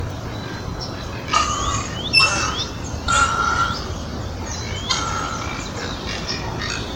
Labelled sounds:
Great Egret (Ardea alba)
- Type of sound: call
- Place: Costa del Este, near Panama City, Panama
- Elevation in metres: 0
- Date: 2020-04-21 07:55